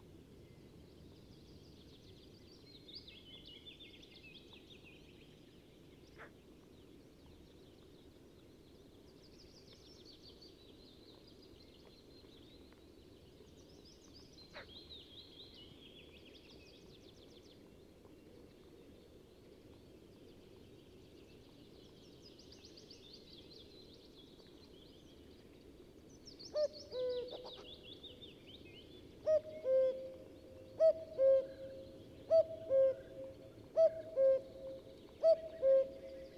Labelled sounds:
Common Cuckoo (Cuculus canorus)